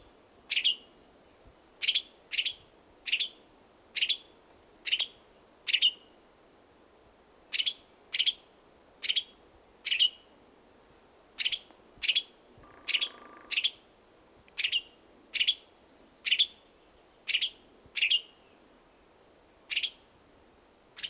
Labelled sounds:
Western Tanager (Piranga ludoviciana)
- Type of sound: call